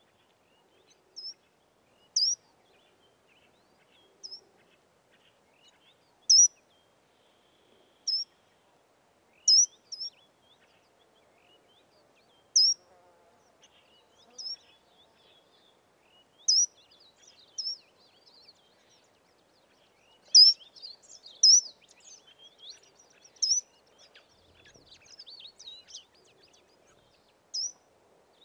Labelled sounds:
Malachite Sunbird (Nectarinia famosa)
- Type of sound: call